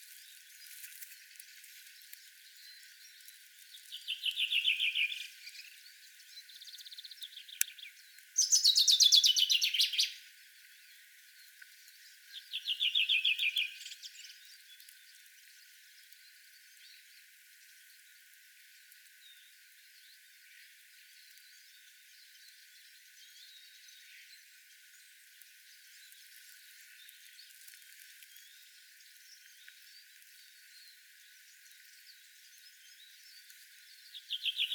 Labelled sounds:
Common Chaffinch (Fringilla coelebs)